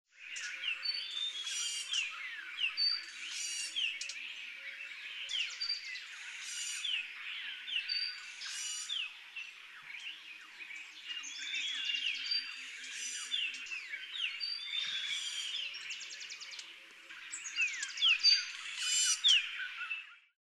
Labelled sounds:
Dark-backed Weaver (Ploceus bicolor)
- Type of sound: song
- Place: Kasanka National Park, Northern Province, Zambia
- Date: 2016-09-22 05:45